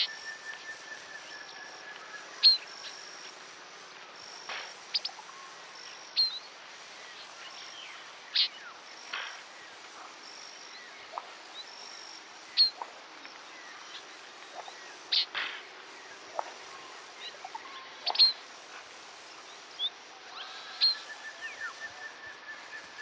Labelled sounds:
Red-breasted Blackbird (Leistes militaris)